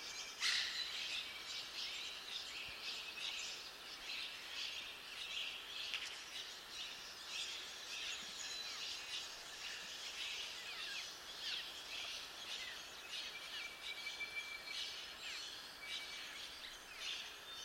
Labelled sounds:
American Cliff Swallow (Petrochelidon pyrrhonota)